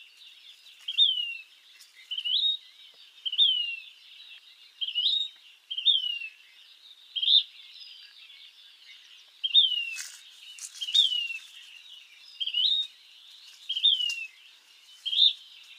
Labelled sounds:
Say's Phoebe (Sayornis saya)
- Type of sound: dawn song